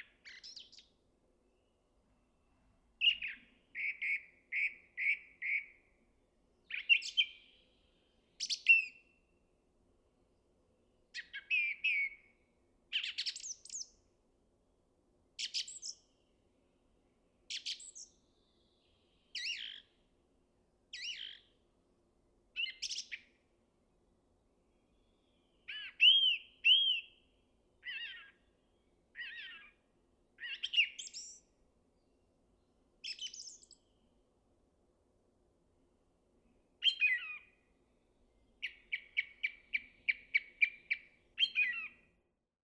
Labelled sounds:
Song Thrush (Turdus philomelos)
- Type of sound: song